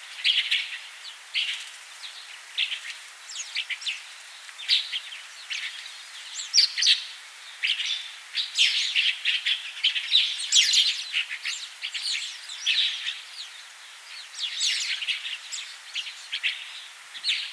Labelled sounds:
Grey-crowned Rosy Finch (Leucosticte tephrocotis)
- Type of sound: call